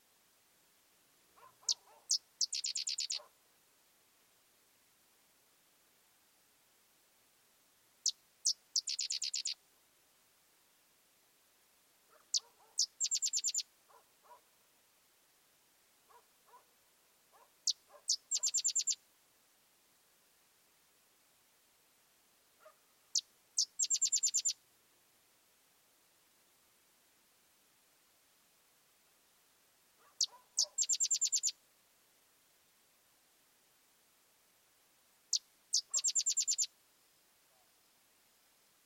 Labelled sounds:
Sedge Wren (Cistothorus stellaris)
- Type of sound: song